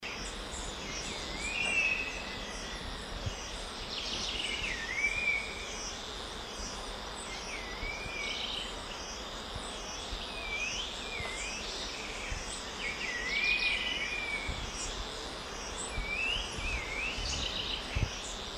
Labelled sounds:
Rufous-browed Peppershrike (Cyclarhis gujanensis)
- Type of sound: call
- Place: Tijuca National Park - RJ, Brazil
- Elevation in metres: 650
- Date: 2009-04-26 9:10